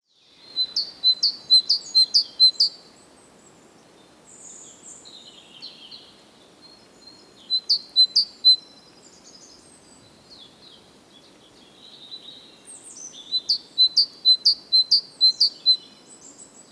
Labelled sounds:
Great Tit (Parus major)
- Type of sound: song
- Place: Castelnau-de-Montmiral, Tarn, Occitanie, France
- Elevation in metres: 320
- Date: 2023-03-18 15:50
- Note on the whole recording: High-pass filtered. sd702 + mkh8070